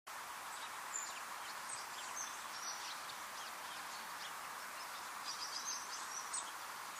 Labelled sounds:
Common Kingfisher (Alcedo atthis)
- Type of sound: call
- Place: parque del alamillo, sevilla, andalucía, Spain
- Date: 2015-11-10
- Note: En este parque se ha utilizado principalmente vegetación autóptona, incluídos muchos macizos de matorral que son poco frecuentes en otros parques. Además se ha aprovechado el curso del río Guadalquivir para hacer dos lagunas. Por estos motivos y por su influencia fluvial el lugar cuenta con una gran diversidad faunística